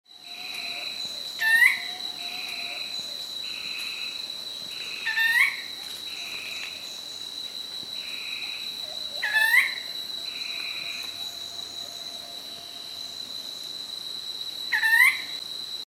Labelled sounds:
Ruddy Foliage-gleaner (Clibanornis rubiginosus)
- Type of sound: song
- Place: Wildsumaco, 5km NW Guagua Sumaco, Napo, Ecuador
- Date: 2010-10-14